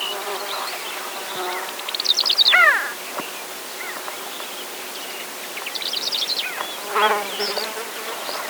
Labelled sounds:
Pin-tailed Sandgrouse (Pterocles alchata)
- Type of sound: call, flight call
- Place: Tudela (near Ablitas), Navarra, Navarra, Spain
- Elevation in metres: 380
- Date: 2018-07-03 07:00